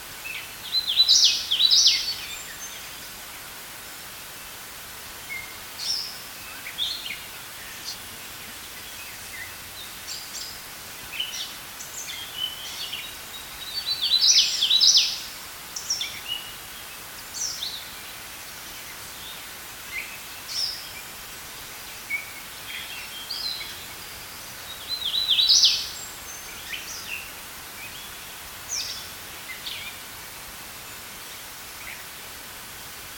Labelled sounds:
Hooded Warbler (Setophaga citrina)
- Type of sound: song
- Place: Delaware Water Gap area, Warren Co., NJ, United States
- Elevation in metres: 120
- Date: 2020-05-25 09:00